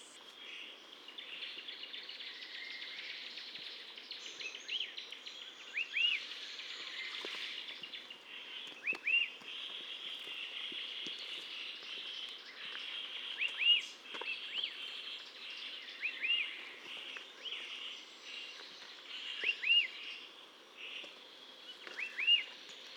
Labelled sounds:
Red-tailed Vanga (Calicalicus madagascariensis)
- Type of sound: call